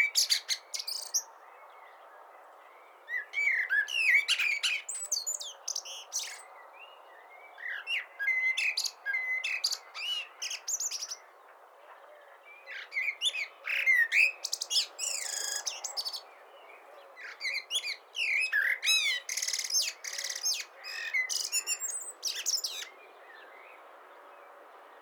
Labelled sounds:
Common Blackbird (Turdus merula)
- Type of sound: song